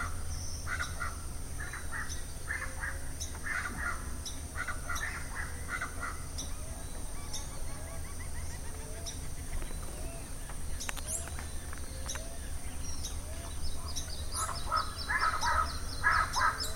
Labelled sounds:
Buff-browed Chachalaca (Ortalis superciliaris)
- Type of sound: song